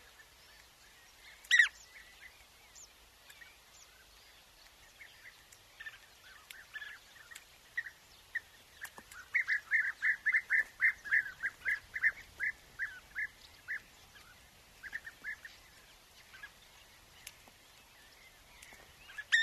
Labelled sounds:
European Bee-eater (Merops apiaster)